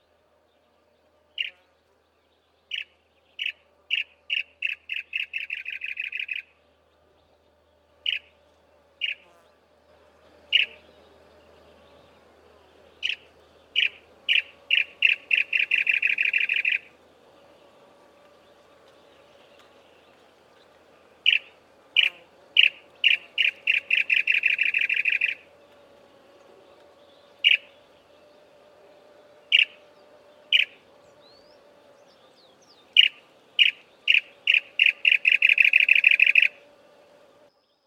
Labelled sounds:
Little Rush Warbler (Bradypterus baboecala)
- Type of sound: song